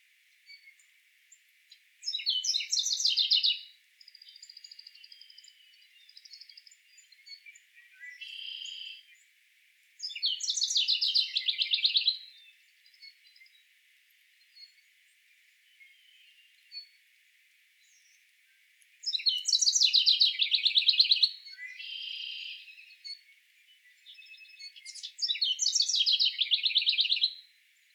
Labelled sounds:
House Wren (Troglodytes aedon)
- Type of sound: call